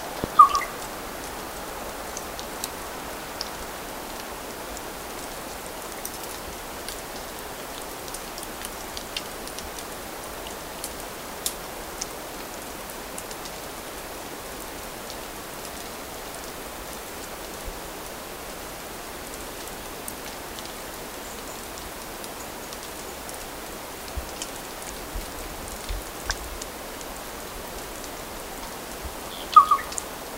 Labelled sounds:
Northern Raven (Corvus corax)
- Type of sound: call